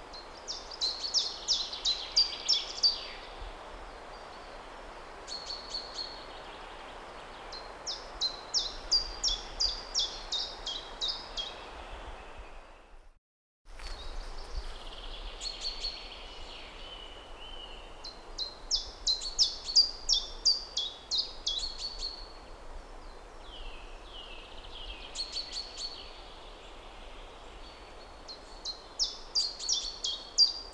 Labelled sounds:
Common Chiffchaff (Phylloscopus collybita)
- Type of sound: song